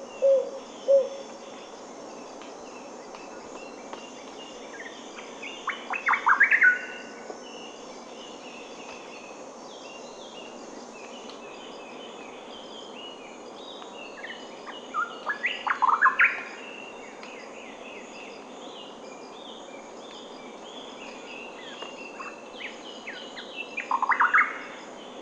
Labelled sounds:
Narina Trogon (Apaloderma narina)
- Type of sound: song